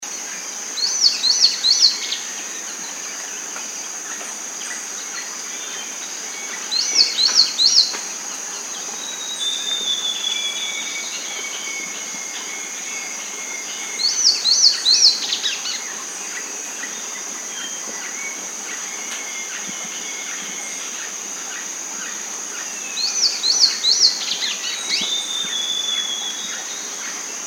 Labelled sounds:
Rio Suno Antwren (Myrmotherula sunensis)
- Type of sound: song
- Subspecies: sunensis
- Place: Shiripuno Amazon Lodge, Huaorani reserve, border of Orellana and Pastaza, Ecuador
- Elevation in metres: 220
- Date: 2007-05-11 09:22
- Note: Male. Response to playback